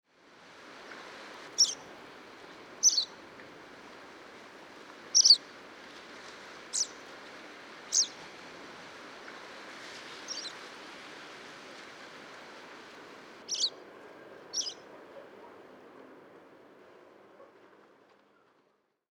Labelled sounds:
Berthelot's Pipit (Anthus berthelotii)
- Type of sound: call
- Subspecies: berthelotii
- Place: Las Galletas, Tenerife, Canarias, Spain
- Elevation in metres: 20
- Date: 2016-12-30 08:49
- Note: Very Windy